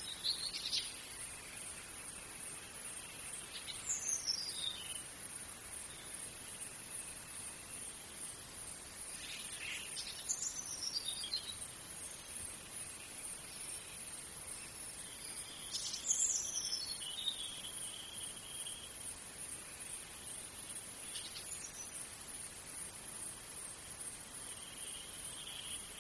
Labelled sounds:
Fulvous-chested Jungle Flycatcher (Cyornis olivaceus)
- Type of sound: song